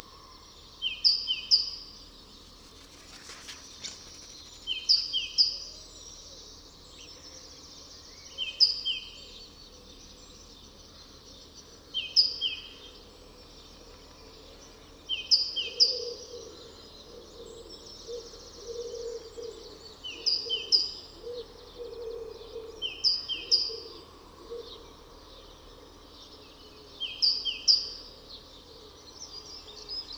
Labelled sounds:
Great Tit (Parus major)
- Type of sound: song
- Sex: male
- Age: adult
- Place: Rosslare Harbour, Wexford, County Wexford, Ireland
- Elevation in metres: 20
- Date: 2024-04-20 07:00